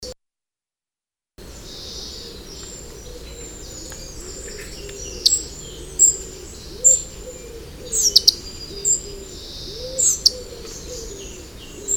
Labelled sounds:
Spotted Flycatcher (Muscicapa striata)
- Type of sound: begging call, call
- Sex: male
- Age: juvenile
- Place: Ryedale District (near West Lutton), North Yorkshire, England, United Kingdom
- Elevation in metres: 110
- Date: 2011-08-04 15:20
- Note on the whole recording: Spotted flycatcher nest soundscape ... parabolic